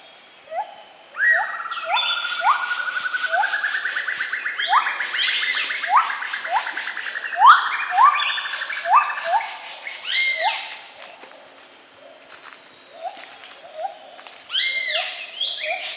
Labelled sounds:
Banded Broadbill (Eurylaimus javanicus)
- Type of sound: call, song
- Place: Jelebu District (near Simpang Pertang), Negeri Sembilan, Malaysia
- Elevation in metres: 130
- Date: 1986-02-04 08:40
- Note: With White-handed Gibbons